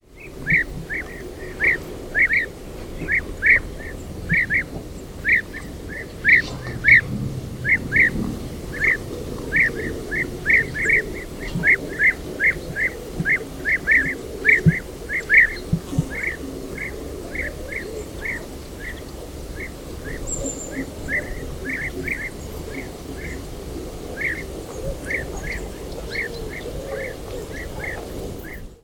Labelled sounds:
European Bee-eater (Merops apiaster)
- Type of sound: flight call
- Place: Civita, Provincia di Cosenza, Calabria, Italy
- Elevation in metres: 800
- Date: 2019-08-03 19:12